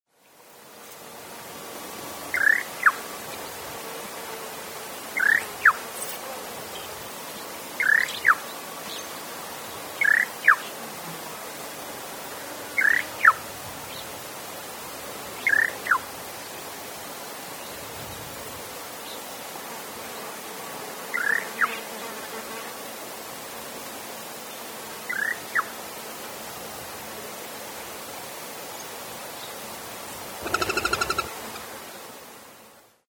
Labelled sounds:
Black-winged Ground Dove (Metriopelia melanoptera)
- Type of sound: song
- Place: Farellones-Valle Nevado Road, Chile
- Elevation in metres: 2400
- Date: 2007-12-23 7:00
- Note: Saw several different individuals perched on rocks singing and some lifting of wings and vibrating of shoulders (Like Colombian costena dancers) by supposed males